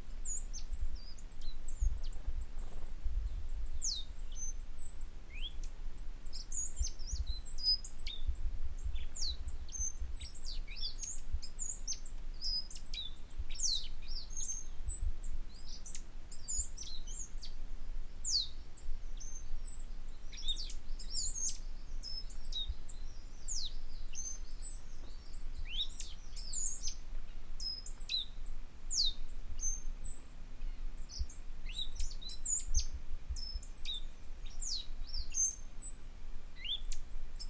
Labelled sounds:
Grey-browed Brushfinch (Arremon assimilis)
- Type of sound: song